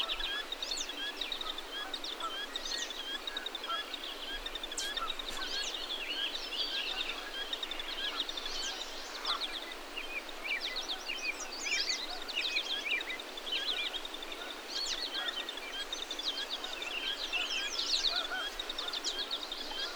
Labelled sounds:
Killdeer (Charadrius vociferus)
- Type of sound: call